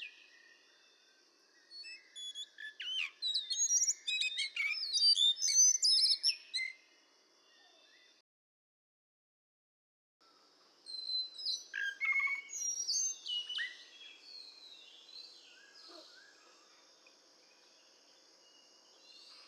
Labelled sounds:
Blue Whistling Thrush (Myophonus caeruleus)
- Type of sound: song